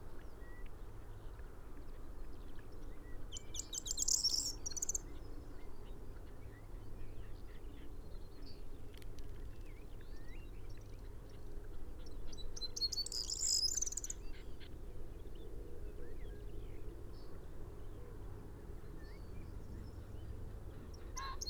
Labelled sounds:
Corn Bunting (Emberiza calandra)
- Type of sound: song